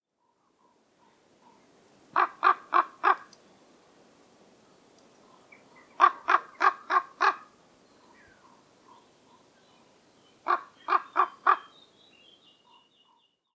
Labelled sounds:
Northern Raven (Corvus corax)
- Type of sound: call
- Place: Sorbiers, Hautes-Alpes, Provence-Alpes-Côte d'Azur [Localisation communale], France
- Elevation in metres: 850
- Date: 2020-04-22 10:30
- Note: MixPre 3 II / SennheiserME66-K6